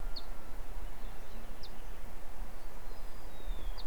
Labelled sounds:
Rufous-collared Sparrow (Zonotrichia capensis)
- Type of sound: call
- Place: Vereda Alfaro, San Mateo, Boyacá, Colombia
- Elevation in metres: 2400
- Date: 2019-07-06 6:00